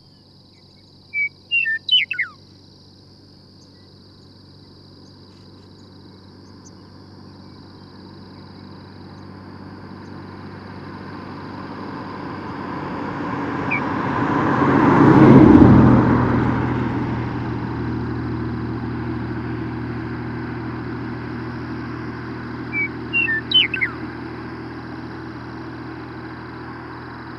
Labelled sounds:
Western Meadowlark (Sturnella neglecta)